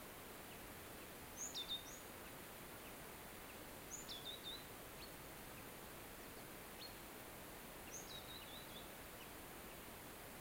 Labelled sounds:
Great Tit (Parus major)
- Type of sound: call
- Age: adult
- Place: Dubrava, Brescki rajon, Brest Region, Belarus
- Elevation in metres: 160
- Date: 2021-09-03 06:39
- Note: Another unknown tit for me